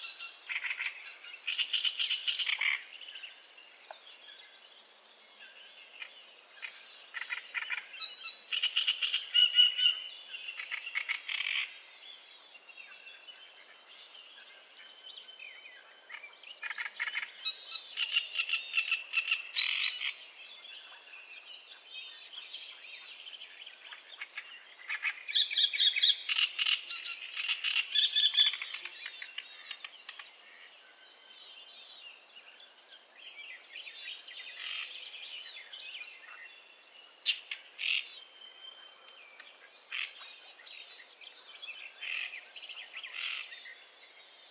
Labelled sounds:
Great Reed Warbler (Acrocephalus arundinaceus)